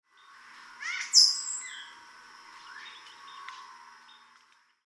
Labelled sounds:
Whistling Fruit Dove (Ptilinopus layardi)
- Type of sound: song
- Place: Vunisea - Namara Road, Kadavu, Fiji
- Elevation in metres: 100
- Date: 2012-06-28 13:16